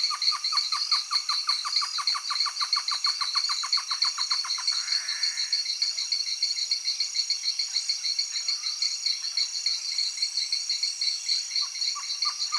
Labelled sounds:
Great Antshrike (Taraba major)
- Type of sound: song